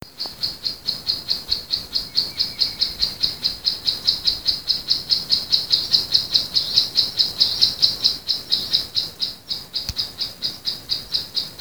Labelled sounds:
Plain-winged Woodcreeper (Dendrocincla turdina)
- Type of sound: song
- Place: Candelaria, Misiones, Argentina
- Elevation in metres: 110
- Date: 2015-06-06 11:00
- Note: El individuo posaba a baja altura en el sotobosque . Se presentaba muy activo recorriendo distintos árboles, vocalizaba de manera espontánea mientras permanecía inmóvil. Luego de finalizar la vocalización cambiaba de lugar. La grabación se obtuvo a 3metros del sendero principal hacia la costa del Río Paraná. Parque Provincial Teyú cuaré, sur de Misiones, Argentina